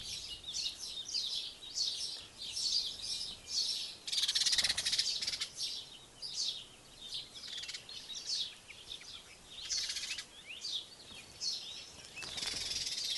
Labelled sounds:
House Sparrow (Passer domesticus)